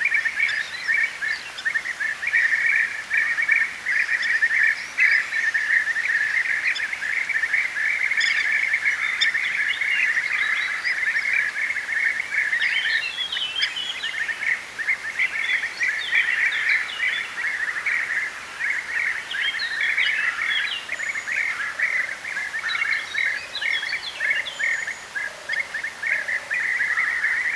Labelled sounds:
European Bee-eater (Merops apiaster)
- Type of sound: song